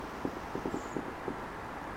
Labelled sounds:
Common Blackbird (Turdus merula)
- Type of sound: nocturnal flight call
- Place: Great Britain (near London), Greater London, England, United Kingdom
- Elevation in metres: 70
- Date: 2020-11-05 21:30